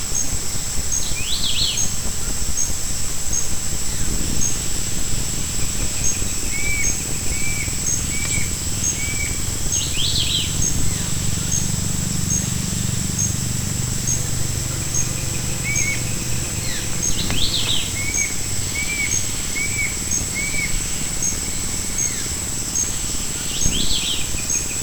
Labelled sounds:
Dusky-capped Greenlet (Pachysylvia hypoxantha)
- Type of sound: song
- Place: CICRA, PE, Peru
- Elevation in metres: 350
- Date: 2007-10-04 08:00
- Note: track T1385. Habitat: Carrizo/Terra firme. Weather: humid, cloudy/smoky. Perch height: ?m. Distance to observer: ?m. Id-ed by: Voice. Sex of main vocalizer: ?. Number vocalizing: 1